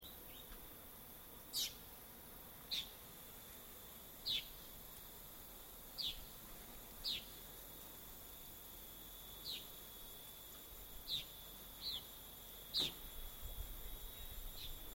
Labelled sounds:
Sinaloa Martin (Progne sinaloae)
- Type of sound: call
- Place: Rancho Primavera, El Tuito, Jalisco, Mexico
- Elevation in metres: 587
- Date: 2010-05-22